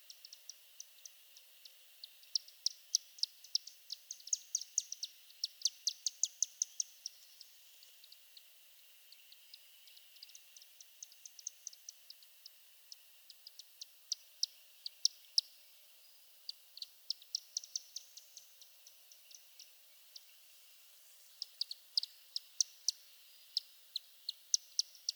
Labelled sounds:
Chimney Swift (Chaetura pelagica)
- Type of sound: flight call